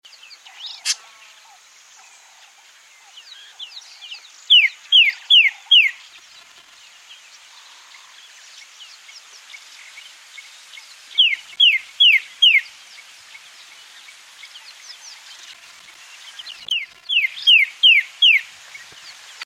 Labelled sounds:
Mocking Cliff Chat (Thamnolaea cinnamomeiventris)
- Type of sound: call
- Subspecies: autochthones
- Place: Kruger NP, South Africa
- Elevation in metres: 300
- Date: 2009-12-26 10:18